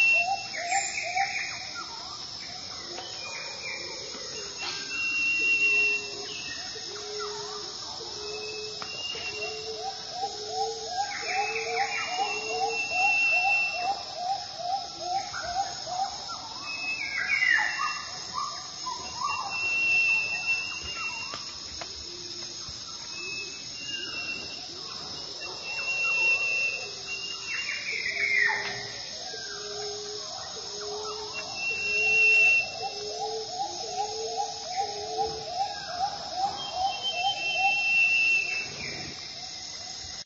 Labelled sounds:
Amboyna Cuckoo-Dove (Macropygia amboinensis)
- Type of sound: song